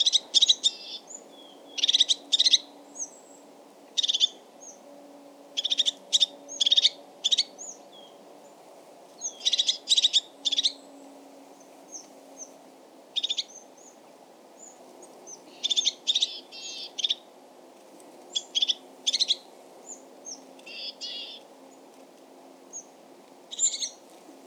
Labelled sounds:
European Crested Tit (Lophophanes cristatus)
- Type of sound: call
- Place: Stöcke, Umeå, Västerbottens län, Sweden
- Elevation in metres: 40
- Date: 2017-08-07 07:00